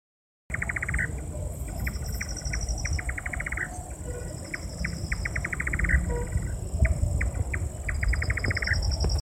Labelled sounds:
Indian Nightjar (Caprimulgus asiaticus)
- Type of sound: call
- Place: Thailavaram, Kanchipuram, Tamil Nadu, India
- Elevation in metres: 50
- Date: 2017-10-09 06:30